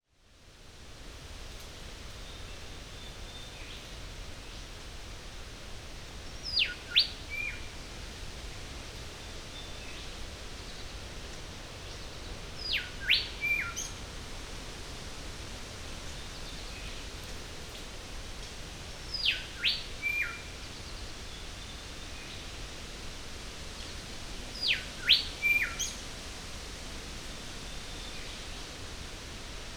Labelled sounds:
Grey Shrikethrush (Colluricincla harmonica)
- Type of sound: call, song
- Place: Briggs Regional Reserve, Tasmania, Australia
- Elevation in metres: 90
- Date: 2023-09-27 11:30
- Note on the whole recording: Windy conditions in native eucalypt forest (regional forest reserve). Third of four recording excerpts following the behaviour of a small group of Grey Shrikethrushes (possibly juvenile)